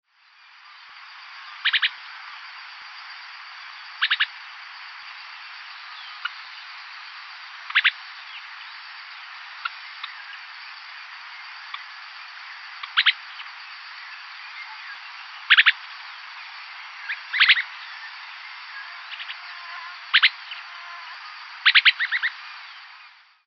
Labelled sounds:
Spix's Spinetail (Synallaxis spixi)
- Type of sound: song
- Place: Otamendi, Campana, Buenos Aires, Argentina
- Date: 2001-11-19